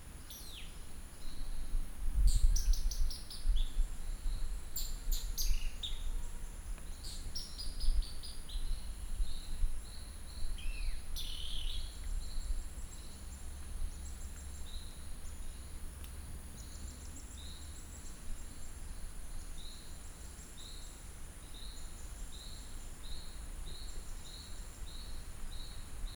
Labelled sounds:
Golden-headed Manakin (Ceratopipra erythrocephala)
- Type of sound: song